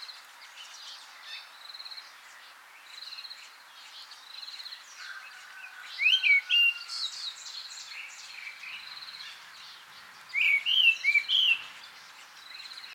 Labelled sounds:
Olive Thrush (Turdus olivaceus)
- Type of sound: song